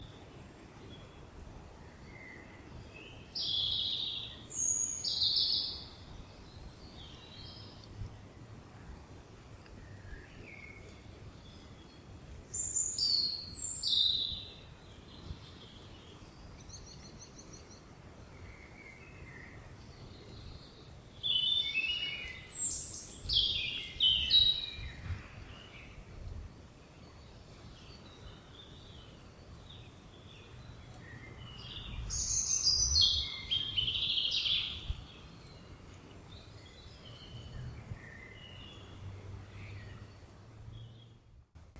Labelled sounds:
European Robin (Erithacus rubecula)
- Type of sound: song
- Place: Heidenheim (near Sontheim), Stuttgart, Baden-Wurttemberg, Germany
- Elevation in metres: 440
- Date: 2013-06-13 21:30
- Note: recorded at edge of the woods noise reduction and amplification